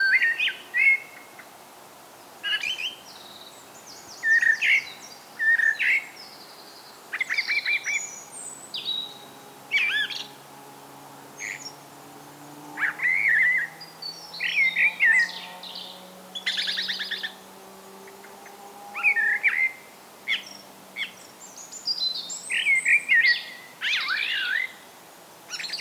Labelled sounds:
Common Blackbird (Turdus merula)
- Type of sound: song
- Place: Kalmthout, Antwerpen, Vlaanderen, Belgium
- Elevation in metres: 20
- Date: 2021-03-08 00:00